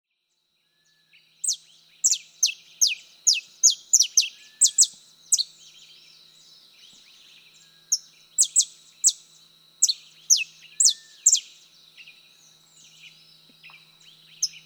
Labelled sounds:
Saffron Finch (Sicalis flaveola)
- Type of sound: canto
- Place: Parque Estadual de Intervales, Brazil
- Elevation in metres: 950
- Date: 2018-01-28 05:50